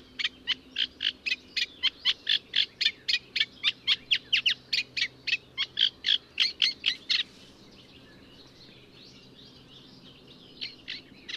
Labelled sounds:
Eurasian Reed Warbler (Acrocephalus scirpaceus)
- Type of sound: song